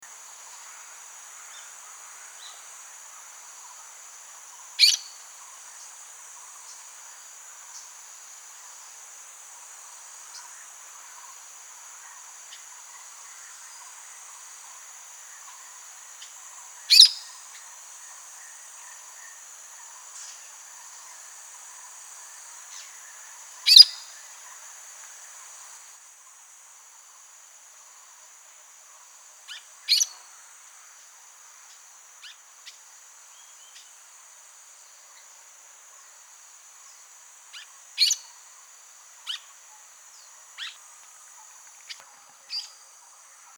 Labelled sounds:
Rufous-bellied Swallow (Cecropis badia)
- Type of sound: call, flight call, perched and in flight
- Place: Base of Old road to Fraser's Hill. The Gap, Pahang, Malaysia
- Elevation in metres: 900
- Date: 2016-08-29 18:33